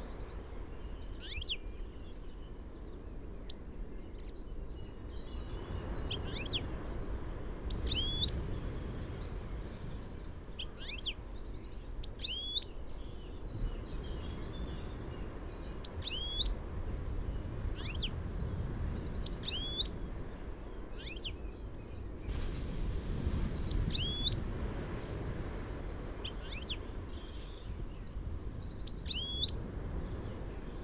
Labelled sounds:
European Goldfinch (Carduelis carduelis)